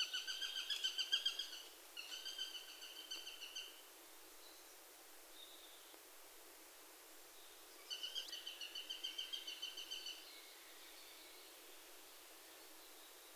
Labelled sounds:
Eurasian Sparrowhawk (Accipiter nisus)
- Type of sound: alarm call